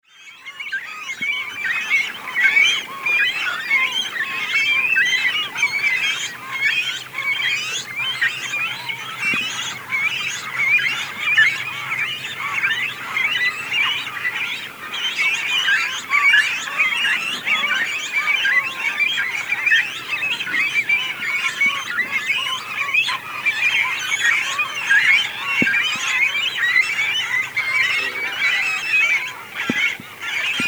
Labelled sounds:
White-breasted Cormorant (Phalacrocorax lucidus)
- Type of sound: begging call, call
- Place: Mjejane Private Game Reserve, Hectorspruit, Mpumalanga, South Africa
- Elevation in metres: 220
- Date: 2016-06-18 08:30
- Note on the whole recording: A noisy breeding colony in dead trees in a dam. The majority of the sound is from begging juveniles, with the occasional deep croak of adults